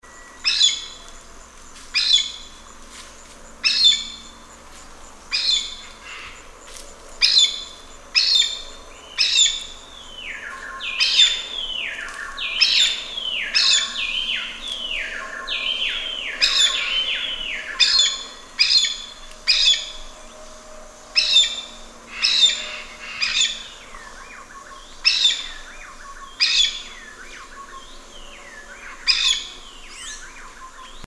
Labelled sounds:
Chestnut-eared Aracari (Pteroglossus castanotis)
- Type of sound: canto
- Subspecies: castanotis
- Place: Mata do Polo - MD, Porto Velho-RO, Rondônia, Brazil
- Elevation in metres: 120
- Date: 2015-10-27 17:45